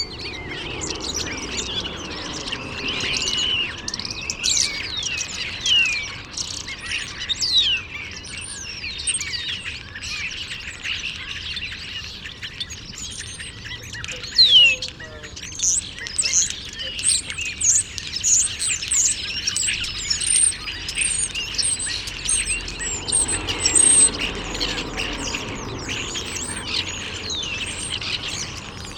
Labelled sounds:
Common Starling (Sturnus vulgaris)
- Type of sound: song